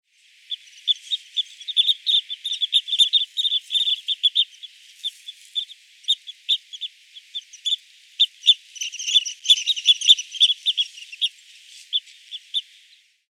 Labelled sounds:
Parrot Crossbill (Loxia pytyopsittacus)
- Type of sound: call, flight call
- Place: Groesbeek, Groesbeek, Gelderland, Netherlands
- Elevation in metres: 40
- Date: 2013-12-22 13:30